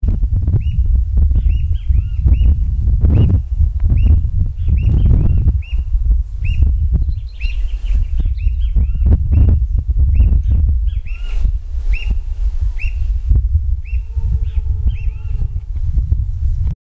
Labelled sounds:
Squirrel Cuckoo (Piaya cayana)
- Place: Iporá, State of Goiás, Brazil
- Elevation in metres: 650
- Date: 2012-08-19 11:30